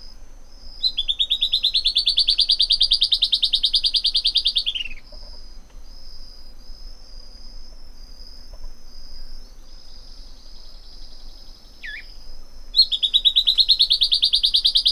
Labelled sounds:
Silvered Antbird (Sclateria naevia)
- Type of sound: song